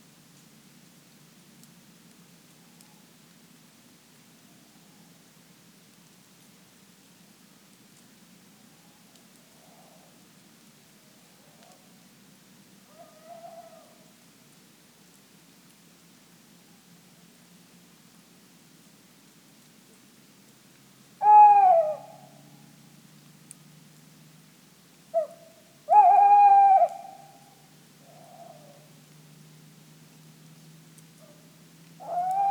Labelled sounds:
Tawny Owl (Strix aluco)
- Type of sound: song